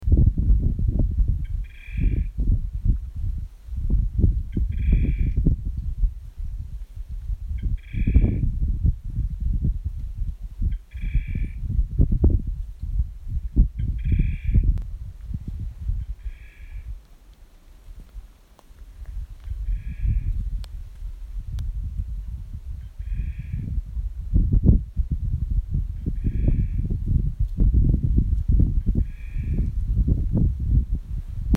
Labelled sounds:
Chachapoya Antpitta (Grallaria gravesi)
- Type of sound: song
- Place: Amazonas: Abra Barro Negro, Peru
- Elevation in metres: 3300
- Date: 2018-01-19 15:30
- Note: Roadside in a forest patch with lots of bamboo